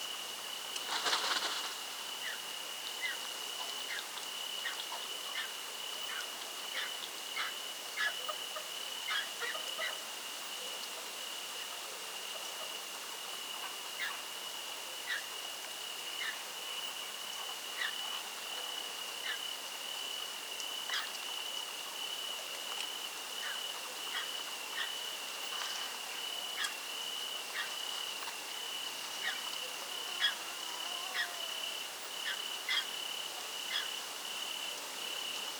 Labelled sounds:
Griffon Vulture (Gyps fulvus)
- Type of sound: call
- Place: Parque Nacional de Monfragüe (near Torrejón el Rubio), Cáceres, Extremadura, Spain
- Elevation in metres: 260
- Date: 2018-07-01 07:00